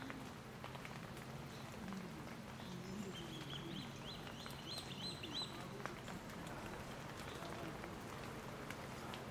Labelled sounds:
Swallow-tailed Kite (Elanoides forficatus)
- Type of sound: flight call
- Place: Reserva El Jaguar, Jinotega, Nicaragua
- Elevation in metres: 1300
- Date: 2017-03-06 10:00